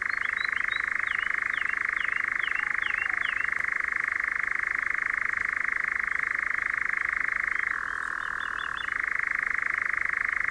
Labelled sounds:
European Nightjar (Caprimulgus europaeus)
- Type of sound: song